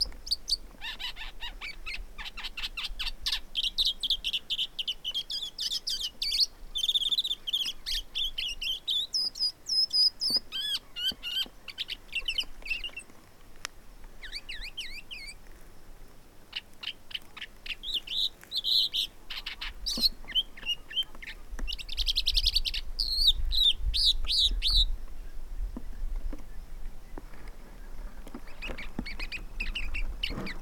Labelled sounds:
White-banded Mockingbird (Mimus triurus)
- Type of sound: song
- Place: Soldini, Rosario, Santa Fe, Argentina
- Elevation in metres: 40
- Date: 2022-09-24 18:50